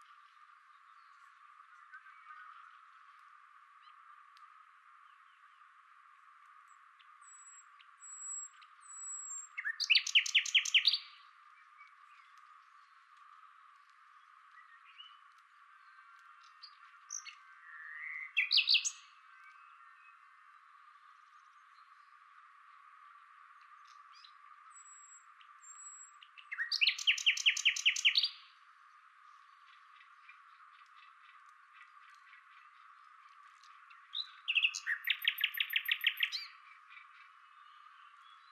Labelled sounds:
Common Nightingale (Luscinia megarhynchos)
- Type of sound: song